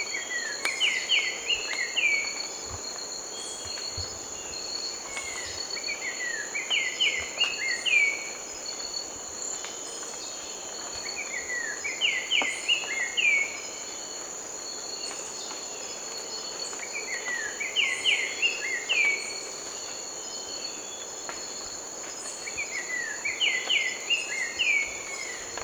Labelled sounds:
Slate-colored Grosbeak (Saltator grossus)
- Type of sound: song